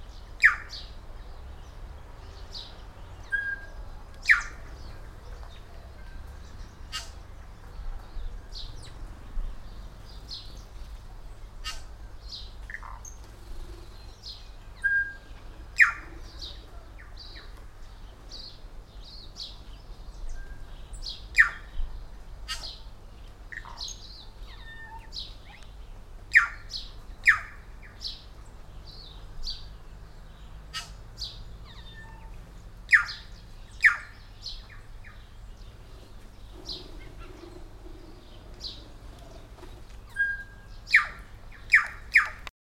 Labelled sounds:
New Zealand Bellbird (Anthornis melanura)